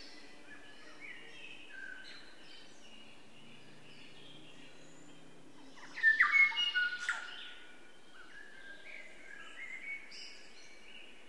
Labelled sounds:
New Zealand Bellbird (Anthornis melanura)
- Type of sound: song